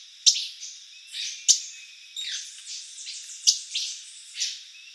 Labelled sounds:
Mourning Warbler (Geothlypis philadelphia)
- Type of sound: call
- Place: Reinita Cielo Azul ProAves Reserve, Santander, Colombia
- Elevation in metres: 1400
- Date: 2016-12-25 07:00